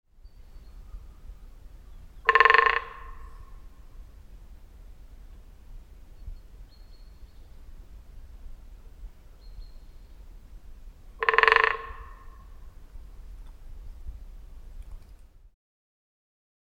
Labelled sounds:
Great Spotted Woodpecker (Dendrocopos major)
- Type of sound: drumming
- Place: Gmina Iłowo-Osada (near Iłowo-Osada), Działdowo County, Warmian-Masurian Voivodeship, Poland
- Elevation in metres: 160
- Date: 2016-12-16 12:00